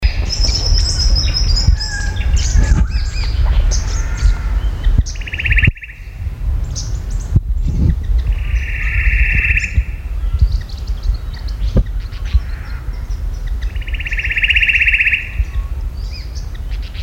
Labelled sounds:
Varied Sittella (Daphoenositta chrysoptera)
- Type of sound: call, song
- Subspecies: leucocephala
- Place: Coominglah Forest, North Burnett Regional, Queensland, Australia
- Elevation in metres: 500
- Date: 1998-04-22 09:00